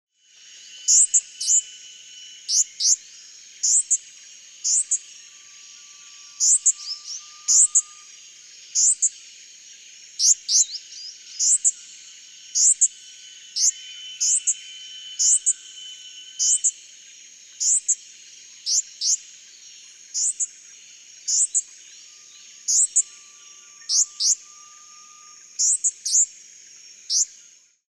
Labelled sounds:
Yellow-rumped Flowerpecker (Prionochilus xanthopygius)
- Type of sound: song
- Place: Rainforest Discovery Center, Sepilok, Sabah, Borneo, Malaysia
- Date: 2017-02-10 08:00